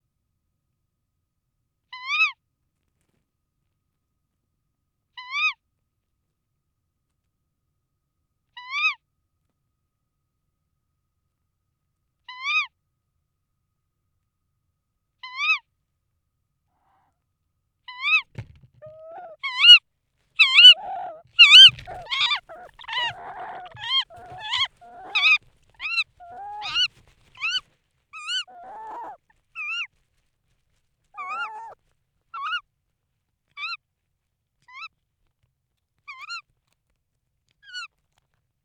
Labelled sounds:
Tawny Owl (Strix aluco)
- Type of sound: call
- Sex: female, male
- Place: Great Britain (near Hessay), York, England, United Kingdom
- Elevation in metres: 20
- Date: 2021-03-31 02:00
- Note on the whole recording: male bringing food to female on eggs at nest; female soliciting call; male arrives 0:18, both birds call, male hoots. unmodified recording, very close, mic in nest cavity